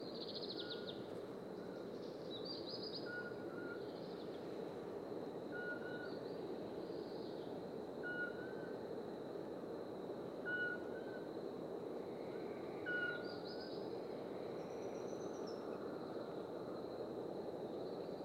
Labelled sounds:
Eurasian Scops Owl (Otus scops)
- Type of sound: duet, song, mating call
- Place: Arrondissement de Besançon (near Arc-et-Senans), Doubs, Bourgogne-Franche-Comté, France
- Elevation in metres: 240
- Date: 2023-05-13 04:45